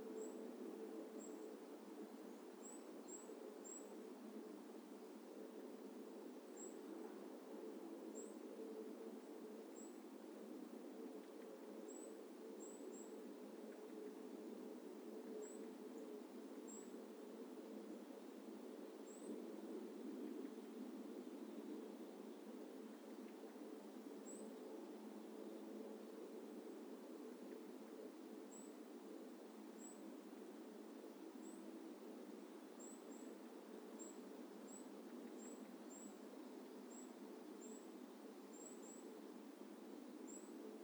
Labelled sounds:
Goldcrest (Regulus regulus)
- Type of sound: call